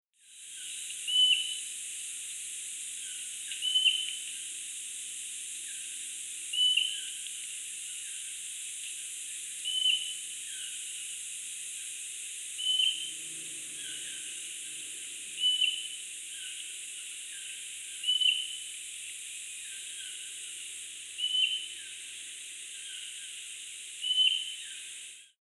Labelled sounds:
Mistletoe Tyrannulet (Zimmerius parvus)
- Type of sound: call
- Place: La Selva biological station, Heredia, Costa Rica
- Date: 2010-03-13 17:15